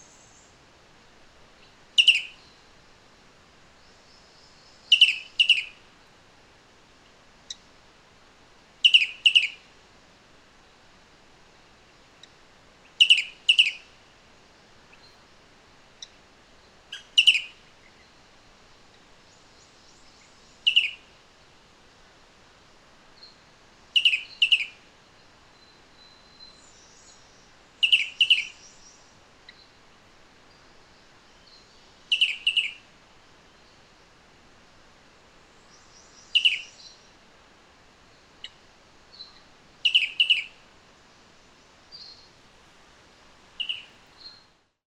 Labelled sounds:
Black-and-yellow Grosbeak (Mycerobas icterioides)